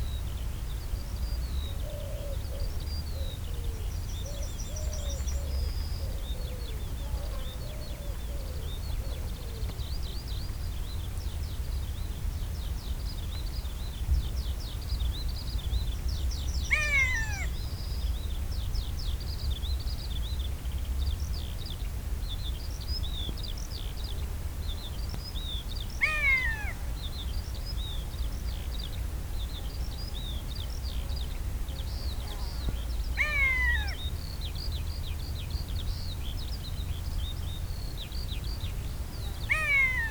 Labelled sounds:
Common Buzzard (Buteo buteo)